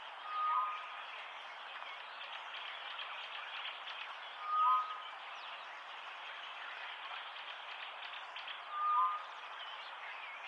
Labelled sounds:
Tropical Boubou (Laniarius major)
- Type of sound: song
- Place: Maasai lodge, Nairobi, Kenya
- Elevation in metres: 1600
- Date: 2011-11-27 06:00
- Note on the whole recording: H4n Røde Videomic